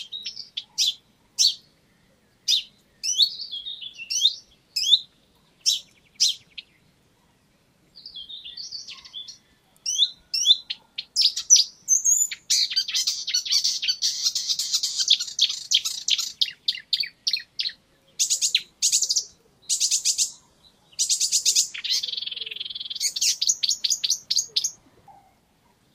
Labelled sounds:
Marsh Warbler (Acrocephalus palustris)
- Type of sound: song